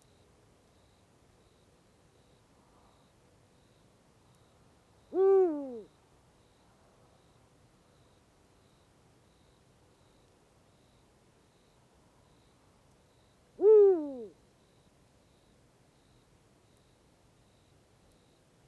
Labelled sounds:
Eurasian Eagle-Owl (Bubo bubo)
- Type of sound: song